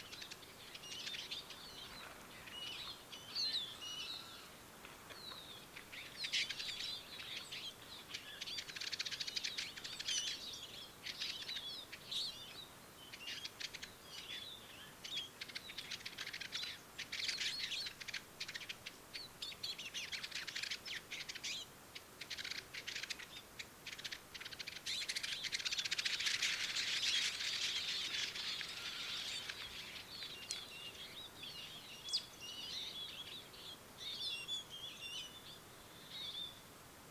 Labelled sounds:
Eurasian Siskin (Spinus spinus)
- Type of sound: call